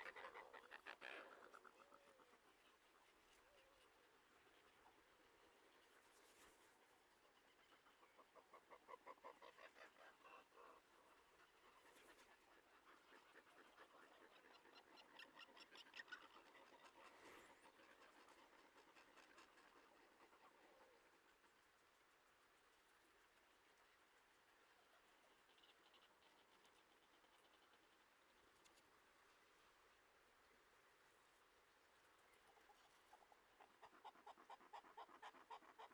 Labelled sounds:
Antarctic Petrel (Thalassoica antarctica)